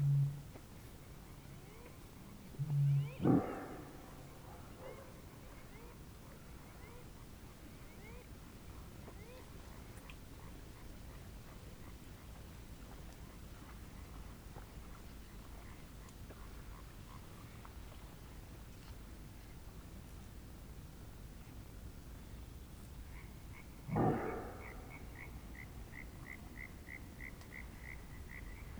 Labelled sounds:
Eurasian Bittern (Botaurus stellaris)
- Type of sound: song